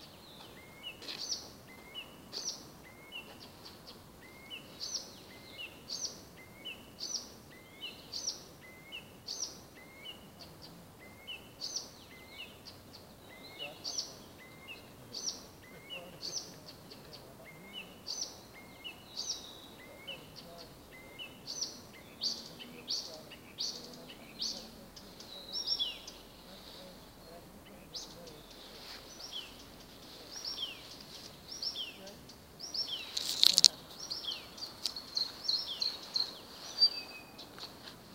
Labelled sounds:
Blyth's Reed Warbler (Acrocephalus dumetorum)
- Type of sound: song